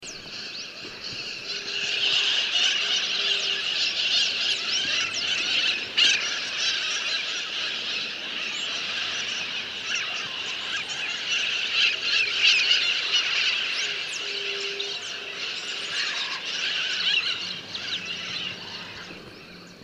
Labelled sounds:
Mitred Parakeet (Psittacara mitratus)
- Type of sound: call
- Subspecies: mitratus
- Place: Reserva Paraba Frente Roja (Armonia), Departamento de Cochabamba, Bolivia
- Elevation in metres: 1500
- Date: 2021-11-20 05:45